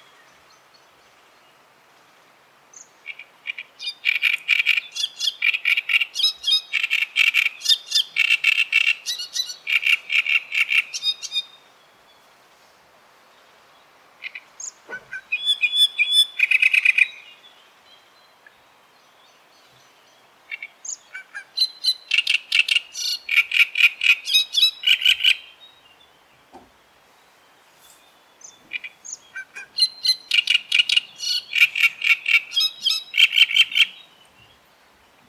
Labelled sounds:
Great Reed Warbler (Acrocephalus arundinaceus)
- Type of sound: song